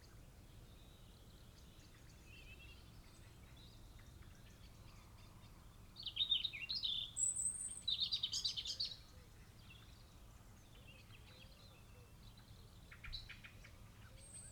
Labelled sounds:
European Robin (Erithacus rubecula)
- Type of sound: song